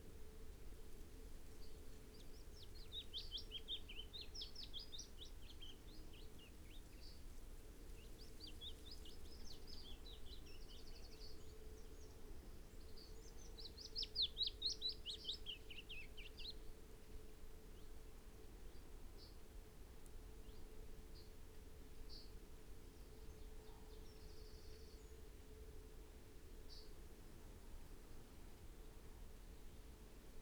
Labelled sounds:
Willow Warbler (Phylloscopus trochilus)
- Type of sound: song
- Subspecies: trochilus
- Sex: male
- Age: adult
- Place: Ryedale District (near West Lutton), North Yorkshire, England, United Kingdom
- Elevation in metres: 100
- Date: 2021-07-17 06:35